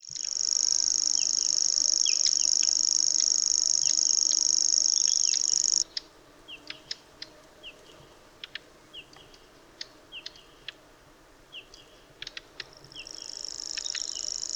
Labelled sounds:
Common Grasshopper Warbler (Locustella naevia)
- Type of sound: song
- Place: Norra Långsbo, Delsbo, Hälsingland, Sweden
- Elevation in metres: 50
- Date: 2020-06-28 23:06
- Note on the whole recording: Recorded: Close to a stream in a farmland area. Field of cow parsley and high grown grasses. Warbler sings from the grasses. Other distinguishable species: Sound classification and rendering: Svensson, Mullarney and Zetterström, 2009, Collins Bird Guide, Second Edition, HarperCollinsPublishers Recording equipment: Dodotronic Hi-sound Stereo AOL Parabolic Microphone, Olympus LS-P4 Recorder